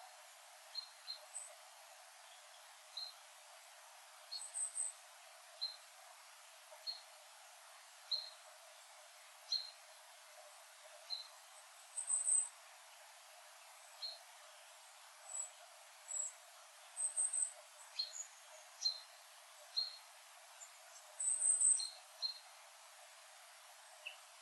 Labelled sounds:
Goldcrest (Regulus regulus)
- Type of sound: call